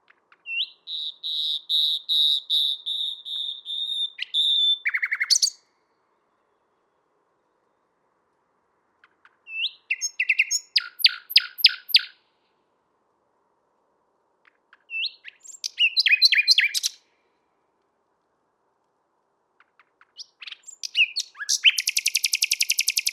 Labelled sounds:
Common Nightingale (Luscinia megarhynchos)
- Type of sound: song